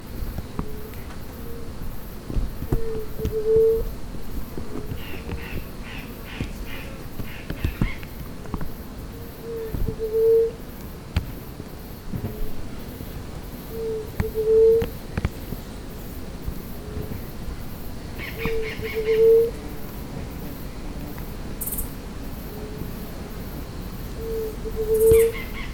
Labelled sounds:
Yungas Dove (Leptotila megalura)
- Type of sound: song
- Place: Coroico, La Paz, BO, Bolivia
- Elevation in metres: 1800
- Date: 2005-11-25 15:57
- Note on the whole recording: track T467. Habitat: Gully, degraded secondary woodland. Weather: Overcast, cool. Perch height: 8m. Distance to observer: 20m. Id-ed by: Voice. Sex of main vocalizer: ?. Number vocalizing: 1